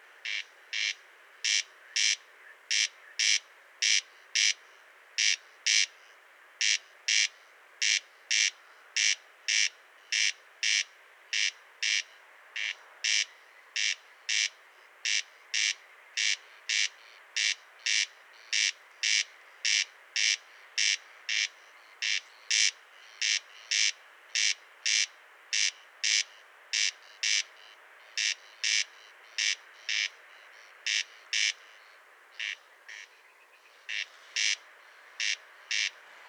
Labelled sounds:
Corn Crake (Crex crex)
- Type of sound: song